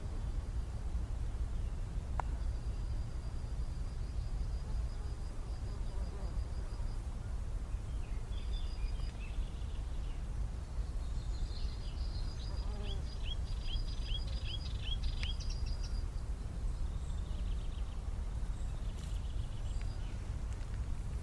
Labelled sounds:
Melodious Warbler (Hippolais polyglotta)
- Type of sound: Various songs types